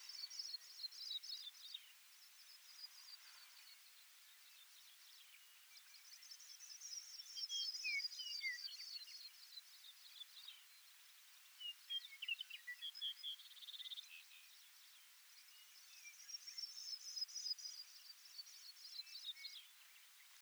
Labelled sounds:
Sprague's Pipit (Anthus spragueii)
- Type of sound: flight song